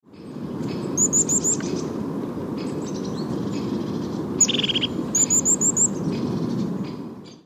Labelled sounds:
European Crested Tit (Lophophanes cristatus)
- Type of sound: call
- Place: Viernheimer Heide, Germany
- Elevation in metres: 98
- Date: 2010-08-22 07:50